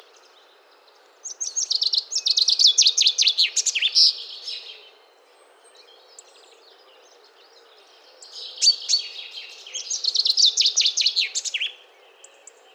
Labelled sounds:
Common Chaffinch (Fringilla coelebs)
- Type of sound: song
- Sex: male
- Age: adult
- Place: Embouchure du Taret - National Nature Reserve Beauguillot (near Sainte-Marie-du-Mont), Manche, Normandy, France
- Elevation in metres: 0
- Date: 2024-03-06 08:35